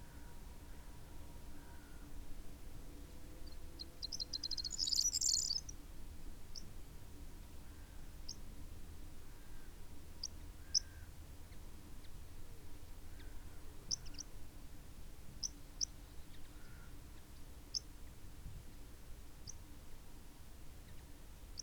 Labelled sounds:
Corn Bunting (Emberiza calandra)